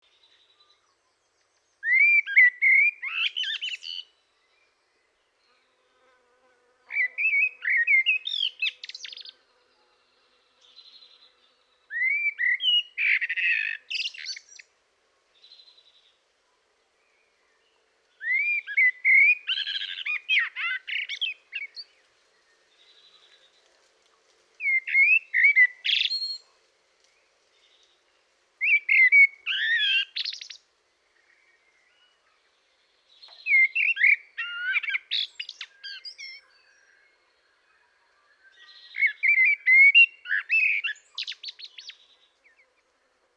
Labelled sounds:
Common Blackbird (Turdus merula)
- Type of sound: song
- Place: Tiritiri Matangi Island, New Zealand
- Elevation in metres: 60
- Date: 2013-10-02 17:00